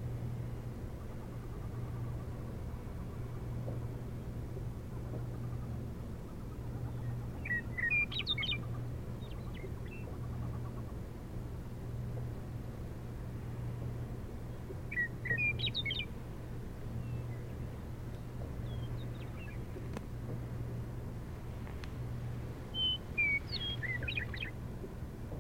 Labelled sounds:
Western Meadowlark (Sturnella neglecta)